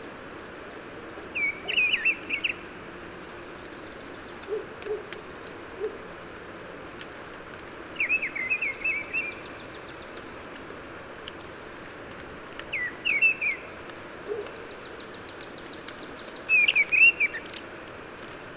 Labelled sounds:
Mistle Thrush (Turdus viscivorus)
- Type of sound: song